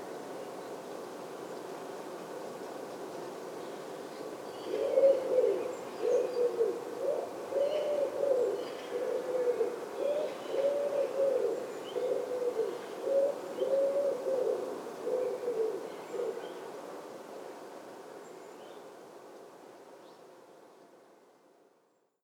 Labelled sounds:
Common Wood Pigeon (Columba palumbus)
- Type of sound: song